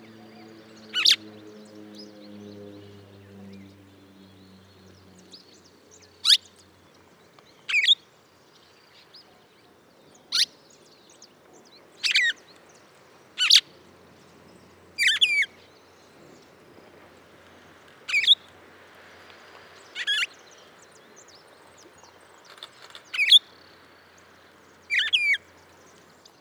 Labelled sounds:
Red-crested Cardinal (Paroaria coronata)
- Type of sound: song